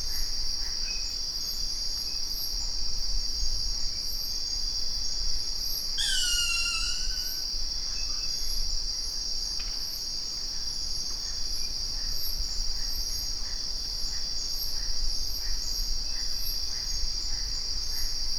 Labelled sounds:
Fearful Owl (Asio solomonensis)